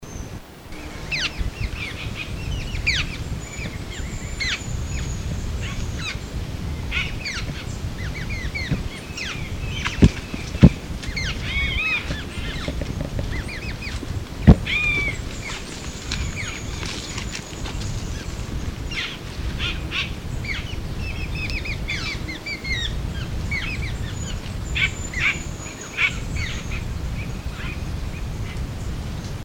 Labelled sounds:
Northern Mountain Cacique (Cacicus leucoramphus)
- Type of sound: call
- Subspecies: leucoramphus
- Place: Napo: pass of Cord. de los Guacamayos, Ecuador
- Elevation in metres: 2300
- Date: 1991-09-04 08:00